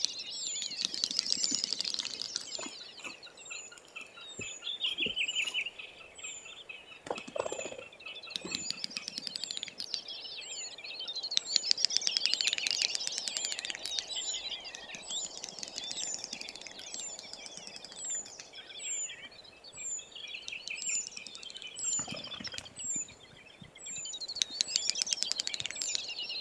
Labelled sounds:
Great Snipe (Gallinago media)
- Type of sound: lekking display male